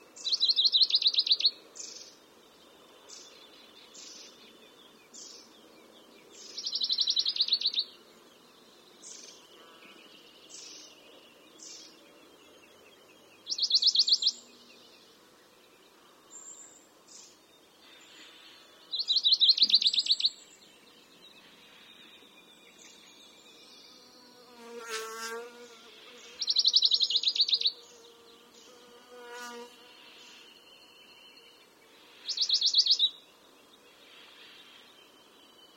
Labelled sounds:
Western Bonelli's Warbler (Phylloscopus bonelli)
- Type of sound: song